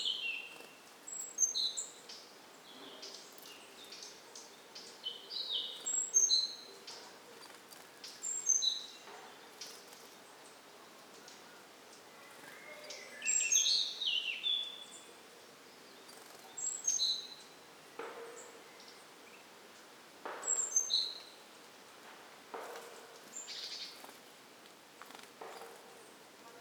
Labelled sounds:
Great Tit (Parus major)
- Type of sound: call